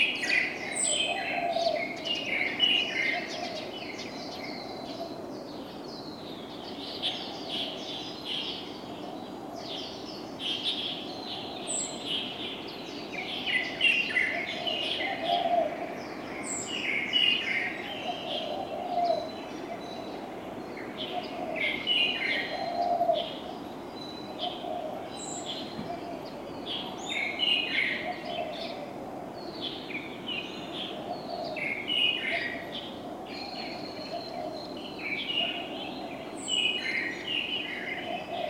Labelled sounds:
Pale Thrush (Turdus pallidus)
- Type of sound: call